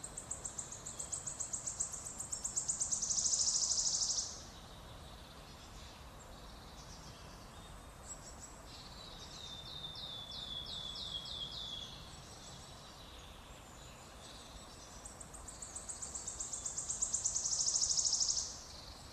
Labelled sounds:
Wood Warbler (Phylloscopus sibilatrix)